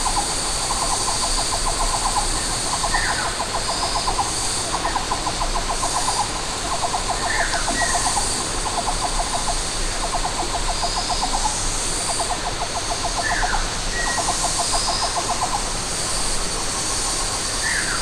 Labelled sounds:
Chinese Barbet (Psilopogon faber)
- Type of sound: song